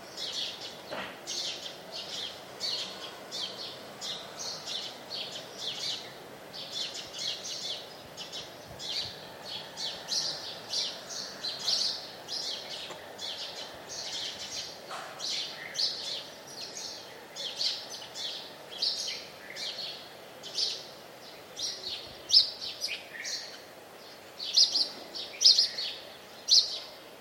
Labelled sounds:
House Sparrow (Passer domesticus)
- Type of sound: call